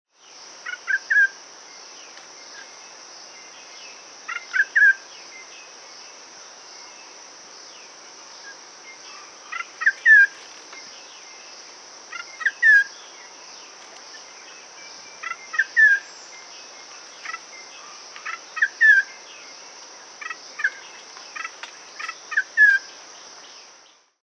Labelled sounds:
Black-capped Bulbul (Rubigula melanicterus)
- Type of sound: call
- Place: Kudawa area, Sri Lanka
- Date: 2016-04-01 8:00